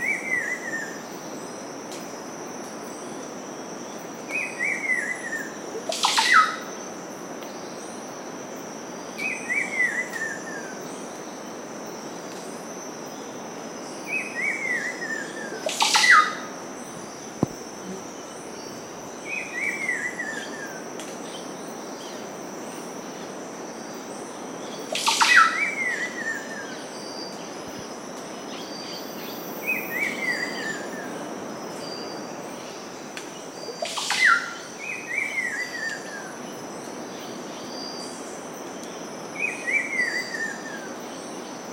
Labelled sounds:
Russet-backed Oropendola (Psarocolius angustifrons)
- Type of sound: song